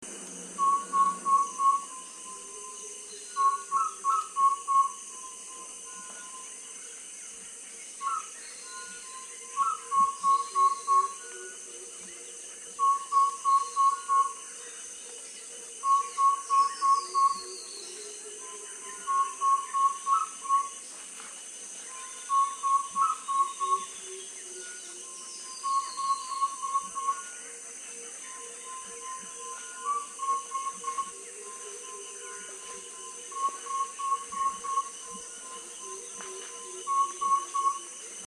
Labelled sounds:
White-spotted Flufftail (Sarothrura pulchra)
- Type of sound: song
- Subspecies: pulchra
- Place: Aboabo, Ghana
- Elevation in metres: 100
- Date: 2010-04-10